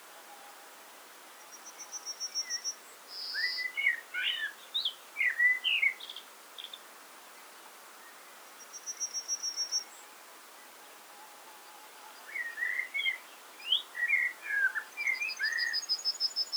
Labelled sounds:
Common Blackbird (Turdus merula)
- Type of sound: song